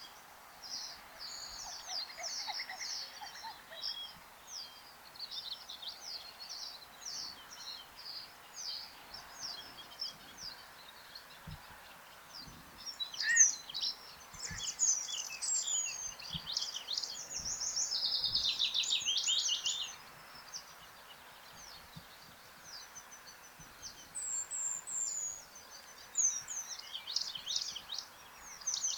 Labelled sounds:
Eurasian Penduline Tit (Remiz pendulinus)
- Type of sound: song